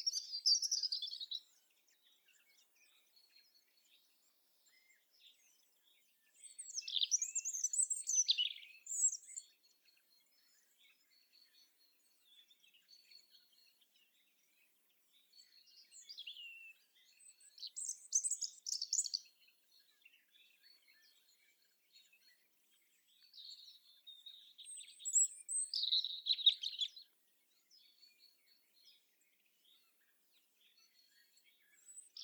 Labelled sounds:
European Robin (Erithacus rubecula)
- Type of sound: song